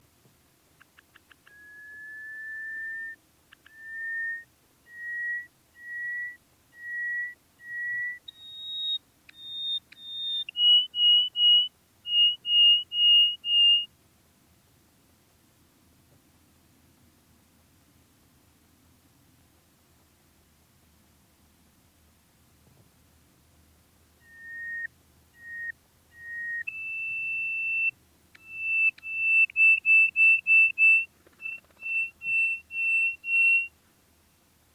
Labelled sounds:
Greater Hoopoe-Lark (Alaemon alaudipes)
- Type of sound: song
- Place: Hassilabied, Errachidia Province, Meknes-Tafilalet, Morocco
- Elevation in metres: 750
- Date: 2012-04-28 06:00